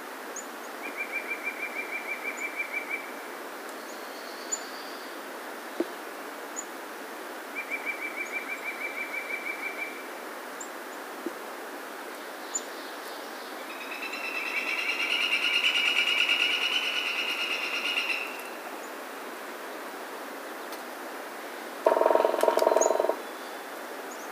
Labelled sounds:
Northern Flicker (Colaptes auratus)